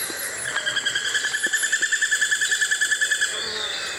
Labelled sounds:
Spot-breasted Woodpecker (Colaptes punctigula)
- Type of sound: song
- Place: Macouria, Pointe liberté, French Guiana
- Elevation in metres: 10
- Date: 2023-02-19 07:40